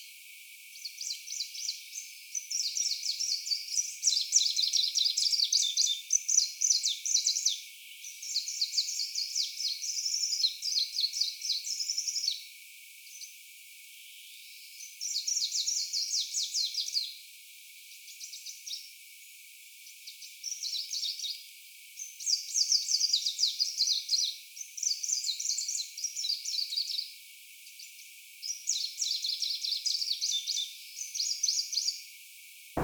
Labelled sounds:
Greenish Warbler (Phylloscopus trochiloides)
- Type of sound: song